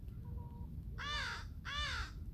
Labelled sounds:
American Crow (Corvus brachyrhynchos)
- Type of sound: coo
- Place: Berkeley, Alameda County, California, United States
- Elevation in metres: 1
- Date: 2021-01-24 01:00
- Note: The recording was made on a Samsung Galaxy S9+ I used RecForge recorging app. I captured only one repetition of this "call." I heard about 8 of them. At first I didn't think a bird was making the call. In this call we hear the target sound twice. The second time we hear it comes at the same time as the "regular call" of a different crow. Tartar (2008) calls it the "coo" call. Tarter, R. R. (2008). The vocal behavior of the American crow, Corvus brachyrhyncos (Doctoral dissertation, The Ohio State University)